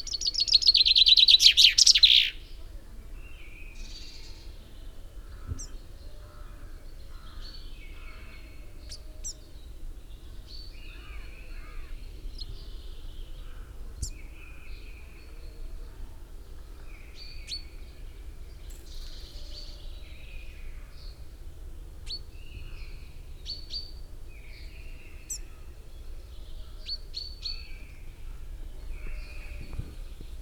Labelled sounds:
Common Chaffinch (Fringilla coelebs)
- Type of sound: song